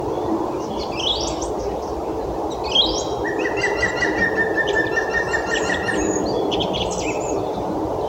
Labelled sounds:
European Green Woodpecker (Picus viridis)
- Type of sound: song
- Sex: male
- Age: adult
- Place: Kupina, Velika Kopanica, Općina Oprisavci, Brod-Posavina County, Croatia
- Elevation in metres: 90
- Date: 2022-03-04 16:00
- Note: male singing for about half an hour with longer pauses (and another bird occasionally responding not far away)